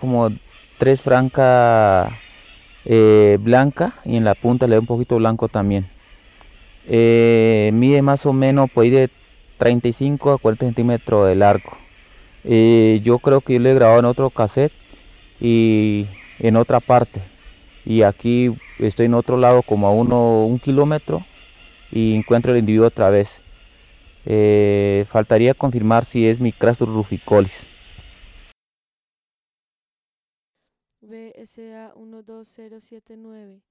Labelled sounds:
Barred Forest Falcon (Micrastur ruficollis)
- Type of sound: song